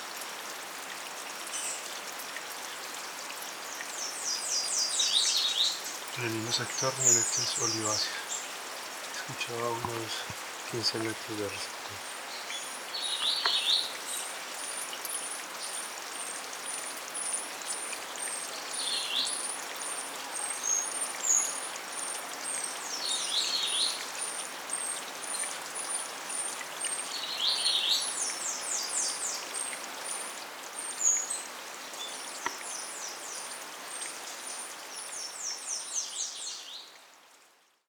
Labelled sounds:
Olive-striped Flycatcher (Mionectes olivaceus)
- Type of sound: song